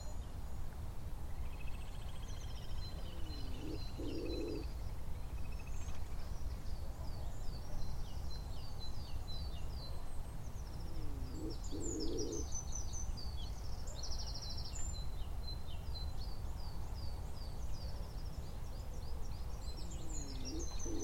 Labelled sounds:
Common Wood Pigeon (Columba palumbus)
- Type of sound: call
- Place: Aghalee, Lisburn, Northern Ireland, United Kingdom
- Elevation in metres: 30
- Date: 2014-03-14 09:30
- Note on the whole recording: Woodpigeons are deep voiced. Their vocabulary is quite limited, although they produce sound to advertise display by wing flapping, as well as using vocals. Apart from deep sonorous cooing (listen to XC193757, XC193878 and XC193888) they also utter random 'snoring' sounds (although the bird is far from asleep). The first snore comes just after 0:03. Often the snoring carries on intermittently for minutes on end but in a totally ad hoc manner. Minutes may pass with no calls whatsoever. The gaps between snores in this recording are in real time; the recording has not been edited. At one point (0:47) a snoring note becomes the first note in a song stanza. Other birds fill the background and consist of Little Grebe (samples at 0:01 and clearly at 0:54), as well as several broadcasts from Blue Tit (such as two seconds from 0:02), Great Tit from 0:08, Wren 0:12, Coal Tit 0:18 (for under two seconds), Magpie and Dunnock (0:57 to end)